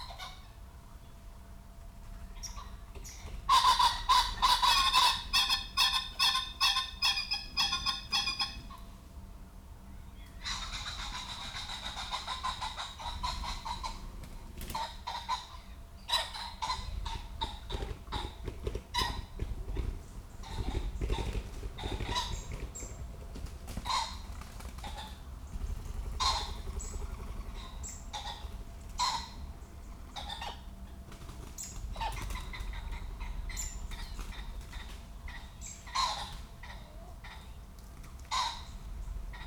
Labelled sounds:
Common Pheasant (Phasianus colchicus)